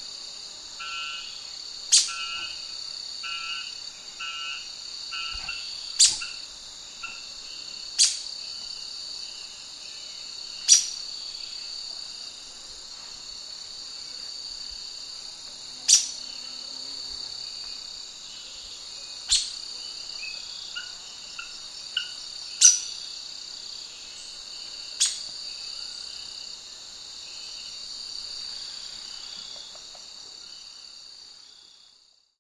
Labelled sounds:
Chestnut-crowned Gnateater (Conopophaga castaneiceps)
- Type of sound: call